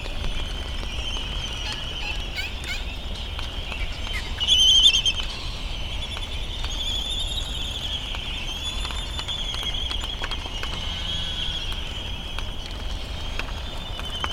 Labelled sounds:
Laysan Albatross (Phoebastria immutabilis)